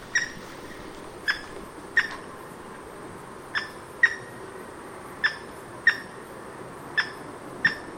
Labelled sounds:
Grey-headed Woodpecker (Picus canus)
- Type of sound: call
- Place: Raasepori, Billnäs, Tuohitie, Finland
- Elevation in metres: 20
- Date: 2018-07-17 18:30